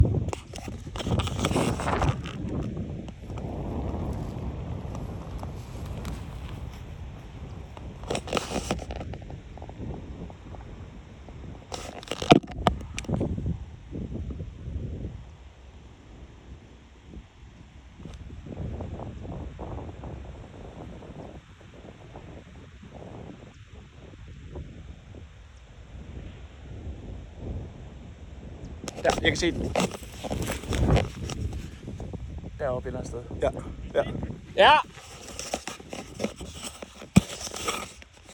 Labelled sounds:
Zitting Cisticola (Cisticola juncidis)
- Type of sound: flight call, song
- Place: Skagen, Frederikshavn Municipality, North Denmark Region, Denmark
- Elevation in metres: 2
- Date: 2023-08-12 08:30